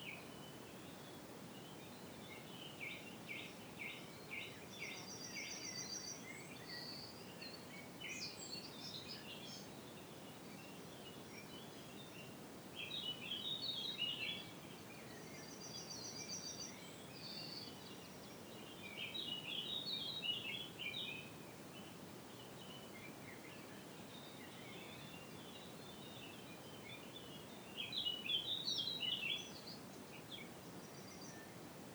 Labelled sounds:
Eurasian Blackcap (Sylvia atricapilla)
- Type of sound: song